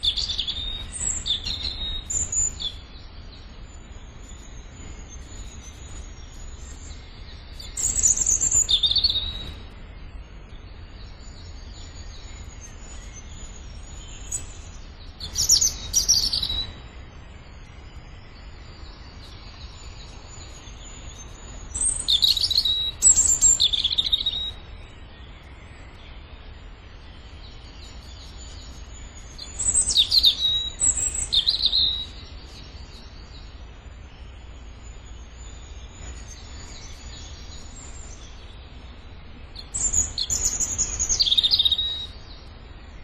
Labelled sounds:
European Robin (Erithacus rubecula)
- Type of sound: song